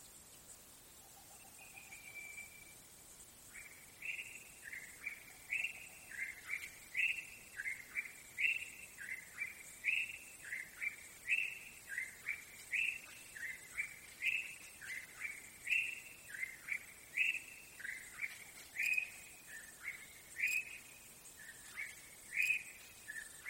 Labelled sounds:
Rusty-breasted Wren-Babbler (Gypsophila rufipectus)
- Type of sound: call, song
- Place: Mount Kerinci, West Sumatra, Sumatra, Indonesia
- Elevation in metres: 2100
- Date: 2015-02-23 10:00